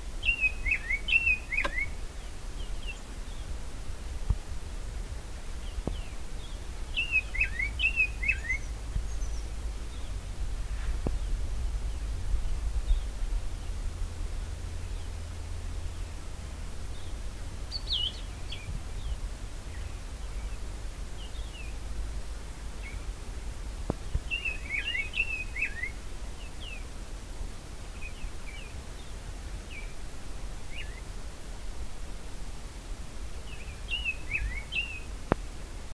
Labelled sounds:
Grey Tit (Melaniparus afer)
- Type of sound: call